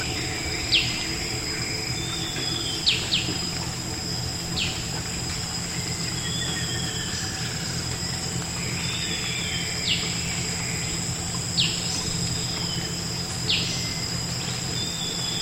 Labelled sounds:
Lesser Green Leafbird (Chloropsis cyanopogon)
- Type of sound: call
- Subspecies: cyanopogon
- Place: Menanggol tributary, Lower Kinabatangan River, Sabah, Borneo, Malaysia
- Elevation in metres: 10
- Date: 2013-08-21 08:00